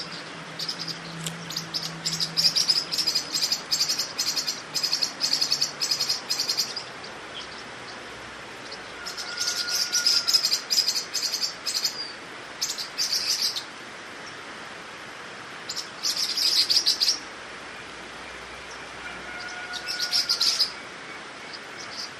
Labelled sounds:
Pacific Parrotlet (Forpus coelestis)
- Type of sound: song